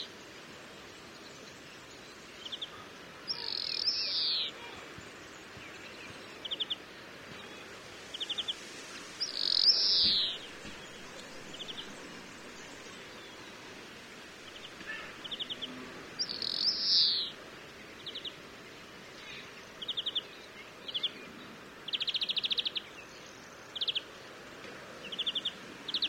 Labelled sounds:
European Greenfinch (Chloris chloris)